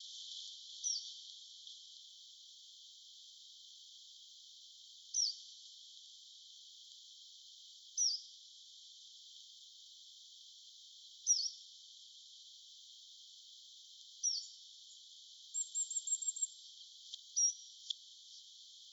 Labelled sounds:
Yellow-browed Warbler (Phylloscopus inornatus)
- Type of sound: call
- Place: Sore, Landes, Nouvelle-Aquitaine, France
- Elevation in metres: 70
- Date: 2020-11-22 17:45
- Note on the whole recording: Remix pour rapprocher divers cris (intervalles raccourcis) et filtre bas pour bruits parasites. Enregistrement au crépuscule et au téléphone portable